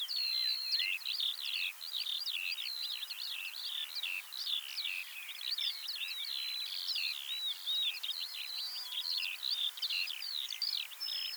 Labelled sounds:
Eurasian Skylark (Alauda arvensis)
- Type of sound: song